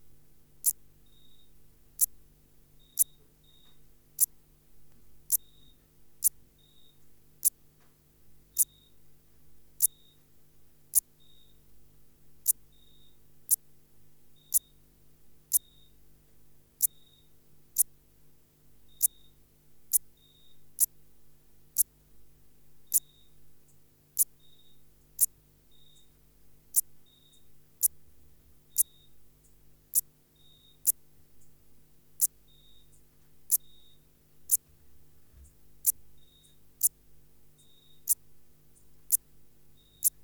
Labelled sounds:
Epirus Marbled Bush-cricket (Eupholidoptera epirotica)
- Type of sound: calling song